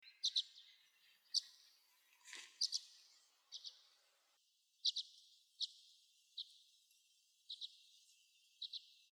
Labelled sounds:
Common Redpoll (Acanthis flammea)
- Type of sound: flight call
- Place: Hjälstaviken, Sweden
- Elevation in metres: 0
- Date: 2021-11-06 15:00
- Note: flying over my head